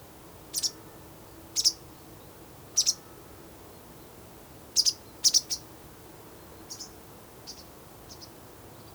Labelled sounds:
White Wagtail (Motacilla alba)
- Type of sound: call, flight call
- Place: Suedsee, Laupheim, Biberach, Tübingen, Baden-Württemberg, Germany
- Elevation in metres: 500
- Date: 2023-09-15 09:00